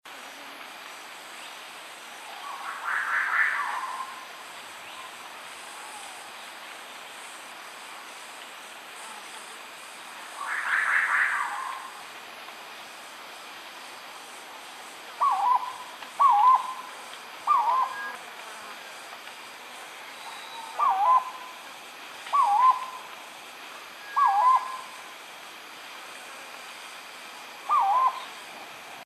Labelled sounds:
Purple-throated Fruitcrow (Querula purpurata)
- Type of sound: call
- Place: Parque Estadual Chandless, Santa Rosa do Purus, Acre, Brazil
- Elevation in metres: 250
- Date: 2008-08-05 17:31
- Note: DCB 626-10b